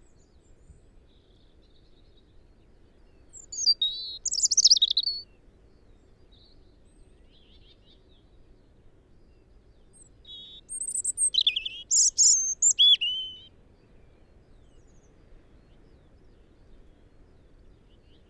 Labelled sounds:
European Robin (Erithacus rubecula)
- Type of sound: song